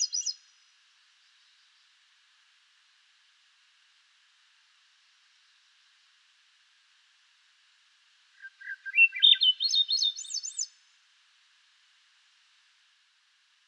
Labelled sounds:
Swainson's Thrush (Catharus ustulatus)
- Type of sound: song